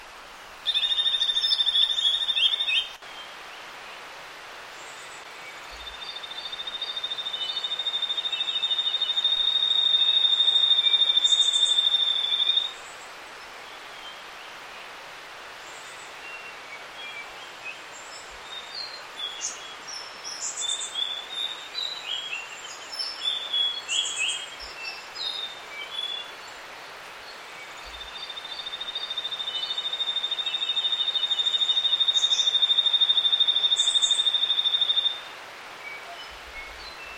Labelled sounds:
Blue Paradise Flycatcher (Terpsiphone cyanescens)
- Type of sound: song
- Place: Iwahig, Palawan, Philippines
- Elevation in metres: 80
- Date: 2015-01-28 08:00